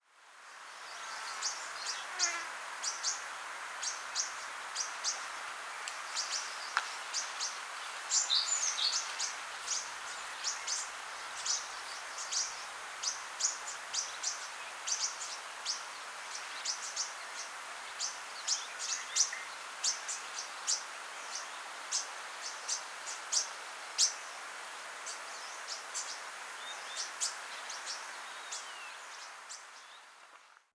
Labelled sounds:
Mrs. Gould's Sunbird (Aethopyga gouldiae)
- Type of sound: call
- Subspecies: dabryii
- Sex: male
- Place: Khob Dong Viewpoint Trail, Doi Angkhang, Chiang Mai, Thailand
- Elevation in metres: 1700
- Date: 2016-12-26 11:13